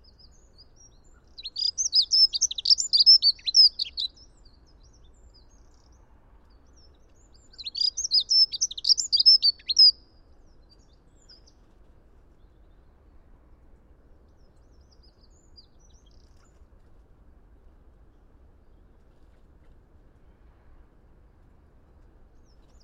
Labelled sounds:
Dunnock (Prunella modularis)
- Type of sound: song